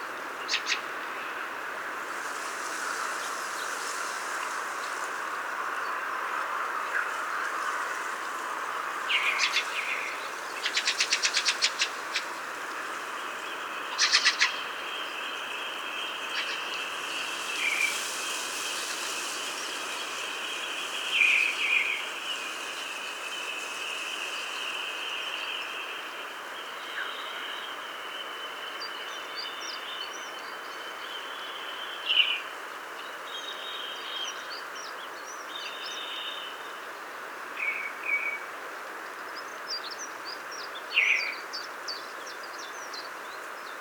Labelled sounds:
Ring Ouzel (Turdus torquatus)
- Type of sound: song